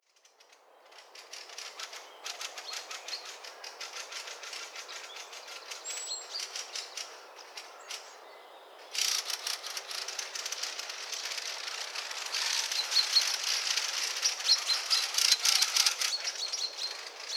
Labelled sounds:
Fieldfare (Turdus pilaris)
- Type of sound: alarm call
- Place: Park Północny (near Tychy), Tychy, śląskie, Poland
- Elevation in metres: 260
- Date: 2019-05-08 11:56
- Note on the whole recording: City park. Group of Fieldfares attacking Magpie. High pass filter 400 Hz. ZOOM H1n